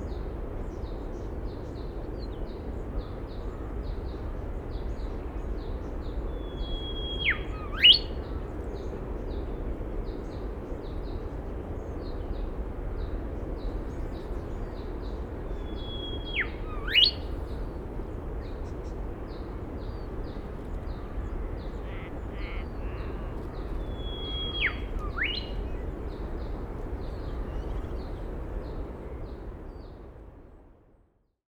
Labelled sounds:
Olive Whistler (Pachycephala olivacea)
- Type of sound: song